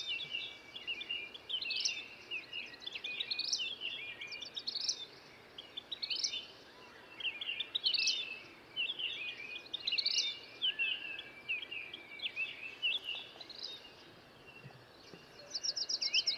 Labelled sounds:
Vermilion Flycatcher (Pyrocephalus obscurus)
- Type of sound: dawn song